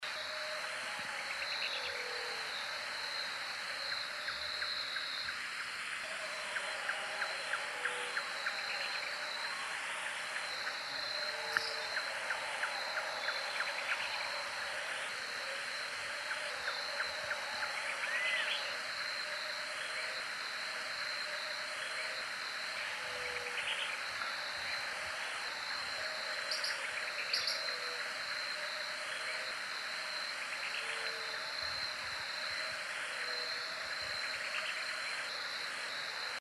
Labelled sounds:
Mouse-colored Tyrannulet (Phaeomyias murina)
- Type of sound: dawn song
- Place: Igarapé do Franquinho, Ilha do Bailique, Arquipélago do Bailique, Macapá, Amapá, Brazil
- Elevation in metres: 10
- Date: 1996-11-16 6:32